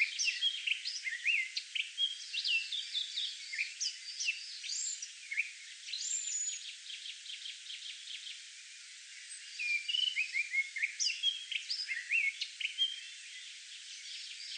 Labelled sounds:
Abyssinian Thrush (Turdus abyssinicus)
- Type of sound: song